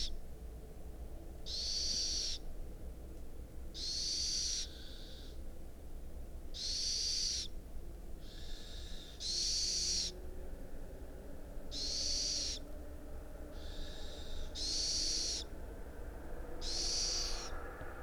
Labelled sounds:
Little Owl (Athene noctua)
- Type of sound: call
- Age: juvenile
- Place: Ryedale District (near Helperthorpe), North Yorkshire, England, United Kingdom
- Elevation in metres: 70
- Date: 2017-07-17 22:41
- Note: Little owl calls ... two fledglings ... not filtered ... parabolic ... background noise